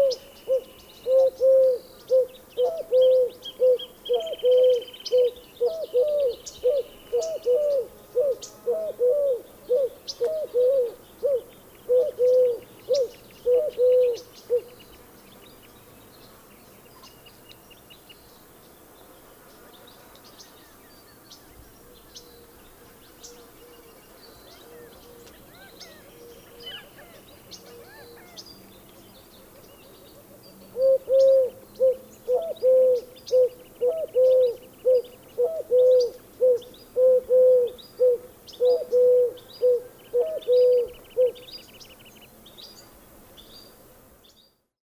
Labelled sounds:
Eurasian Collared Dove (Streptopelia decaocto)
- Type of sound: song